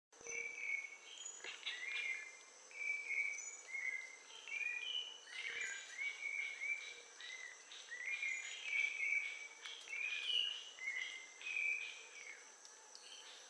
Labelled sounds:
Hauxwell's Thrush (Turdus hauxwelli)
- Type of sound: call, song
- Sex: male
- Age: adult
- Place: RN Chuchini, Beni Department, Bolivia
- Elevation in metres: 150
- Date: 2021-11-10 07:50
- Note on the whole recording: interval shortened at 1:19 for calls at 0752 hours; shortened at 1:34 from 0823 hours for presumably the same bird in the same spot; medium in nice varzea forest; interval shortened at 2:30 from 0831 hours; shortened at 4:40 (louder), now in response to playback, and eventually seen for the first time to be Hauxwell's